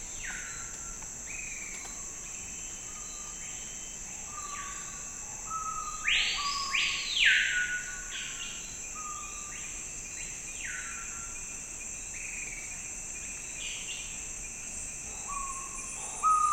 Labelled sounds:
Screaming Piha (Lipaugus vociferans)
- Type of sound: song